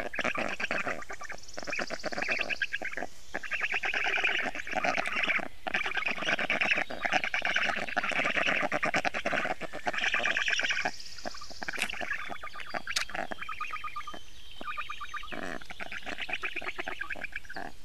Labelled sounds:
Black Stork (Ciconia nigra)